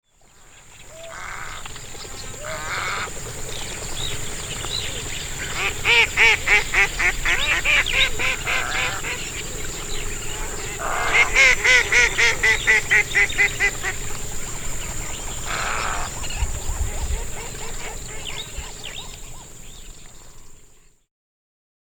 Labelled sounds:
Philippine Duck (Anas luzonica)
- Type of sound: call
- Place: Candaba Marshes, Luzon, Philippines
- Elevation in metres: 50